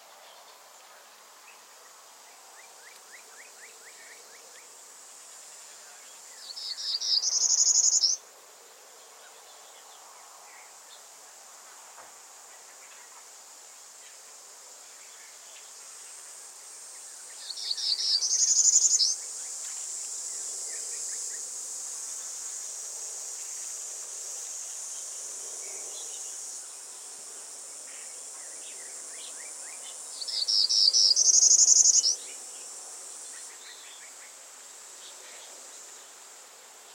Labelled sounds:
Tropical Parula (Setophaga pitiayumi)
- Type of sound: song